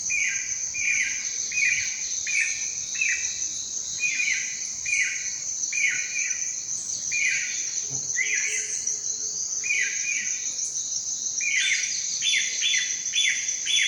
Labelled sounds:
Scarlet-rumped Cacique (Cacicus microrhynchus)
- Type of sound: song
- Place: Pipeline Road, Soberania National Park, Panama
- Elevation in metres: 70
- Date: 2020-09-05 09:57